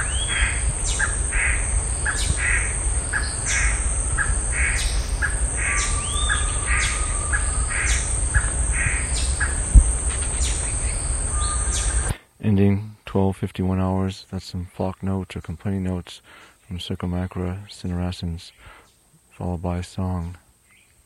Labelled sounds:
Grey Antbird (Cercomacra cinerascens)